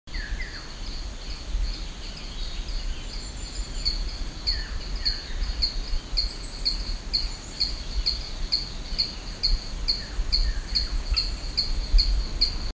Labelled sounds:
Greater Vasa Parrot (Coracopsis vasa)
- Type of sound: song
- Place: Vohiparara Section, Ranomafana National Park, Madagascar
- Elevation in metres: 1100
- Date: 2021-01-13 11:30
- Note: "Giant vireo" song, quite commonly given in January. Recorded with an iPhone 6s